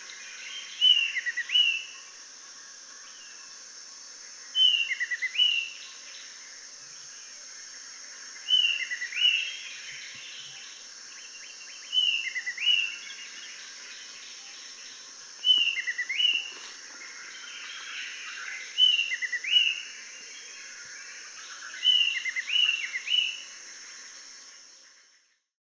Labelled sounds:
White-browed Scrub Robin (Cercotrichas leucophrys)
- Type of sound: song